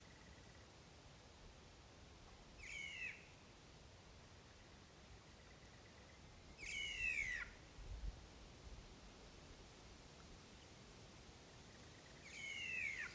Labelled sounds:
Black-faced Cuckooshrike (Coracina novaehollandiae)
- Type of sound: call
- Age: adult
- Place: Namatjira, MacDonnell Region, Northern Territory, Australia
- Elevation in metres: 750
- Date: 2022-09-01 07:00
- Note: Single bird calling from eucalyptus, recorded on iPhone. Call sounds more metallic than calls on east coast